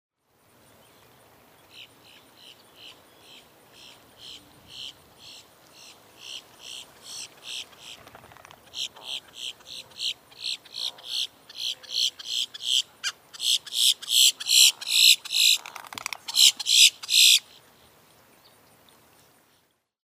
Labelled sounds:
Boat-tailed Grackle (Quiscalus major)
- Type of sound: flight song
- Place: Viera Wetlands, Florida, United States
- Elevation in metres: 10
- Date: 2018-04-01 13:22